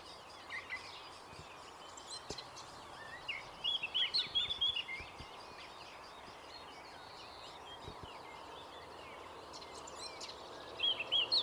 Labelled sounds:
Eurasian Blackcap (Sylvia atricapilla)
- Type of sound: song